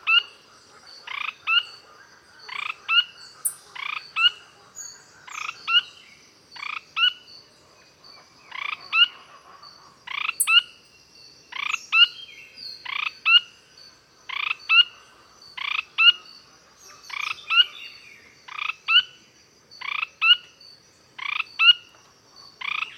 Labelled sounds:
Chestnut-throated Spinetail (Synallaxis cherriei)
- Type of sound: song